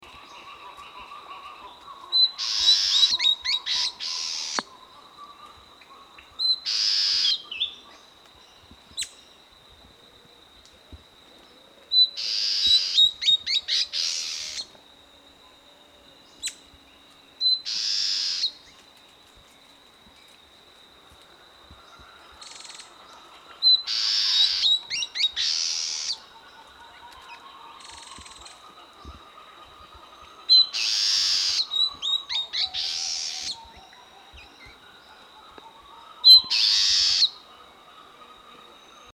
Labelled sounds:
Ochre-rumped Antbird (Drymophila ochropyga)
- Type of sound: song
- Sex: female, male
- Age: adult
- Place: Sao Jose dos Campos, state of Sao Paulo, Brazil
- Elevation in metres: 700
- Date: 2021-06-04 09:00